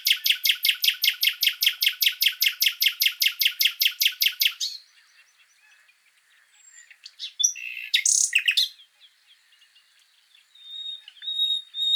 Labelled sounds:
Common Nightingale (Luscinia megarhynchos)
- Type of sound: song